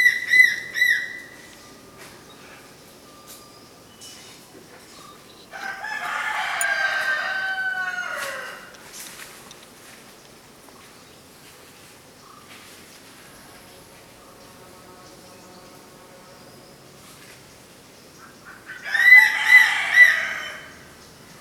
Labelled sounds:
Crested Serpent Eagle (Spilornis cheela)
- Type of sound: call